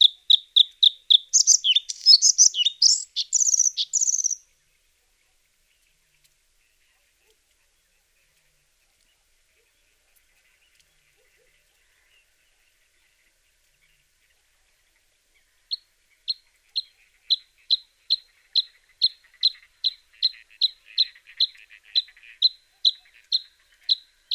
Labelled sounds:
Bluethroat (Luscinia svecica)
- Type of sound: song